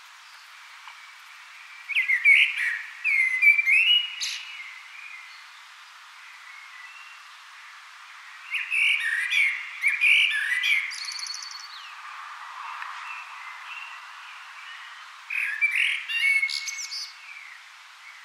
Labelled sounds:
Common Blackbird (Turdus merula)
- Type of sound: song